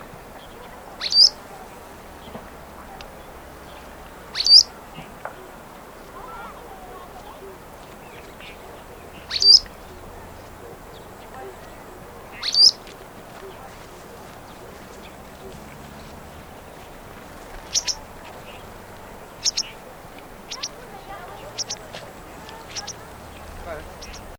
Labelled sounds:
White Wagtail (Motacilla alba)
- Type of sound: song